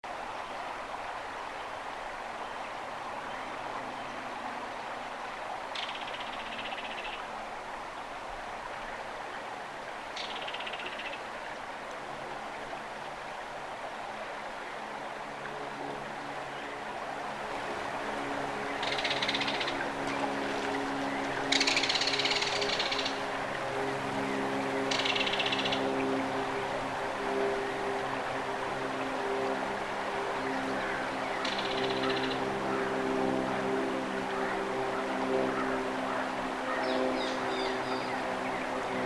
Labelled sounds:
Belted Kingfisher (Megaceryle alcyon)
- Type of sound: song
- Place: Fenton River near Lions Field, Mansfield, Tolland County, Connecticut, United States
- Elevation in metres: 70
- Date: 2017-05-11 19:30
- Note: Calling from perch then dives into river then calling again from different perch